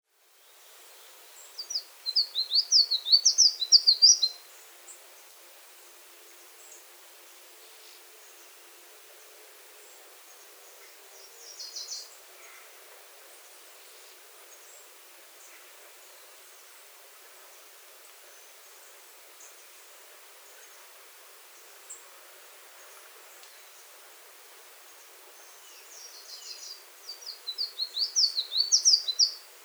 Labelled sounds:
Golden-fronted Whitestart (Myioborus ornatus)
- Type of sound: song
- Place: Reserva Rio Blanco, Aguas de Manizales, Manizales, Colombia
- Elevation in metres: 2200
- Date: 2017-02-05 07:42
- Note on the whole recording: Singing from an exposed perch near nesting site. Habitat: secondary forest, primary forest